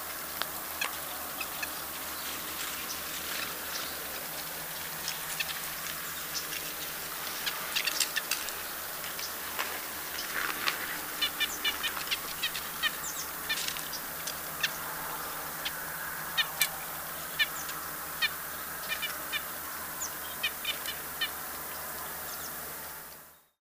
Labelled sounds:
Red-breasted Nuthatch (Sitta canadensis)
- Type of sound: call